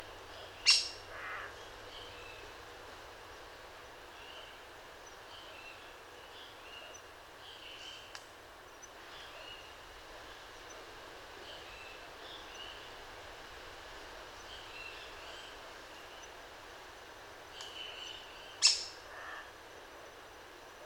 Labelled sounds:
Squirrel Cuckoo (Piaya cayana)
- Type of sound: call
- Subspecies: mexicana
- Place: Ventanilla, Mazunte, Santa María Tonameca, Oaxaca, Mexico
- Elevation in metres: 60
- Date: 2021-01-10 08:00